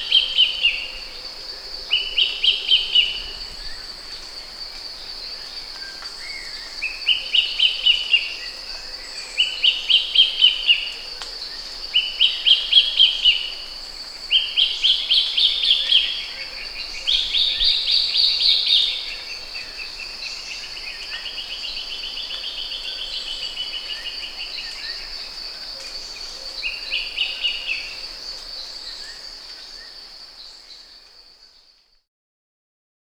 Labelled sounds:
Philippine Hawk-Cuckoo (Hierococcyx pectoralis)
- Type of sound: song